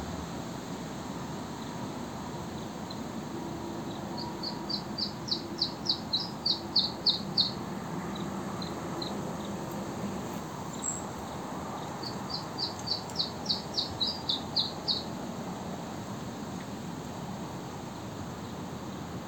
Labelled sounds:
Iberian Chiffchaff (Phylloscopus ibericus)
- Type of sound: song